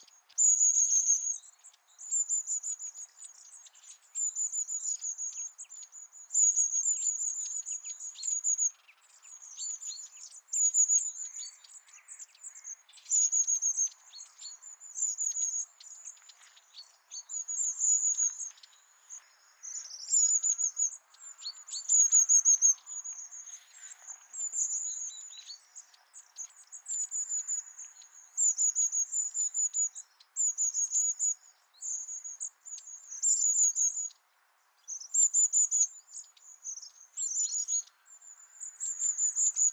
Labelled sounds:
Long-tailed Tit (Aegithalos caudatus)
- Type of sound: call